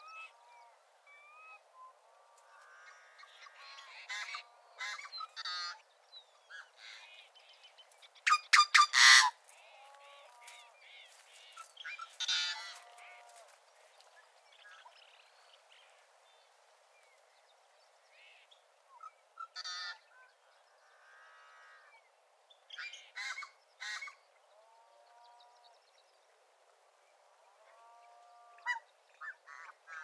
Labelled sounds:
Yellow-headed Blackbird (Xanthocephalus xanthocephalus)